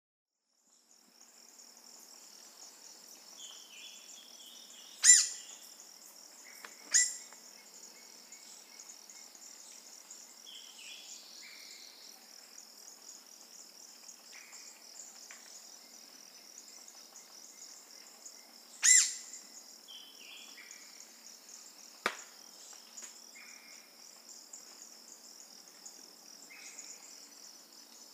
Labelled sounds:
Black-throated Grosbeak (Saltator fuliginosus)
- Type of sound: call
- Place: Paraibuna, São Paulo, Brazil
- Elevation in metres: 800
- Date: 2014-04-06 17:00